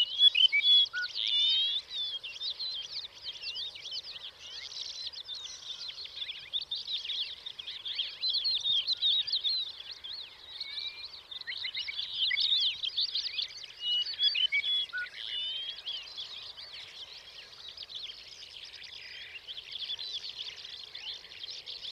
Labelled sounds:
Dupont's Lark (Chersophilus duponti)
- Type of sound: song